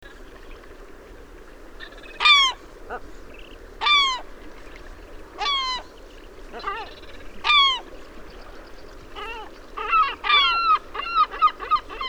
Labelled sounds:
European Herring Gull (Larus argentatus)
- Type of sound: begging call, call
- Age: adult, juvenile
- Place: Riguldi / Rickul, Lääne-Nigula Parish, Lääne maakond, Estonia
- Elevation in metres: 0
- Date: 2020-07-17 06:00
- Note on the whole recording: Two adults and juvenile